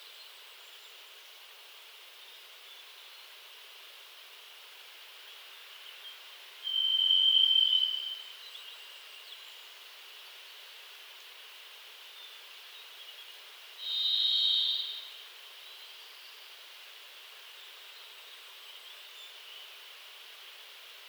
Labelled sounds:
Varied Thrush (Ixoreus naevius)
- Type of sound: song